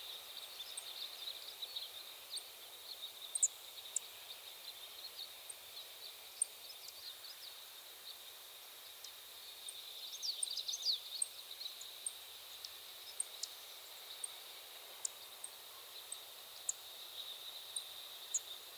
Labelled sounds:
Savannah Sparrow (Passerculus sandwichensis)